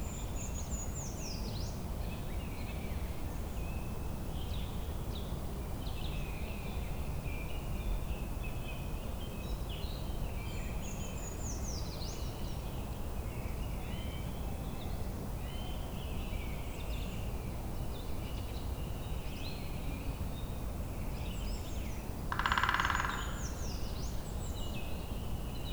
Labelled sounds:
Great Spotted Woodpecker (Dendrocopos major)